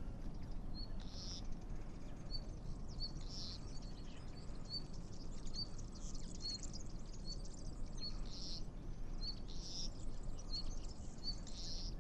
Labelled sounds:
Moussier's Redstart (Phoenicurus moussieri)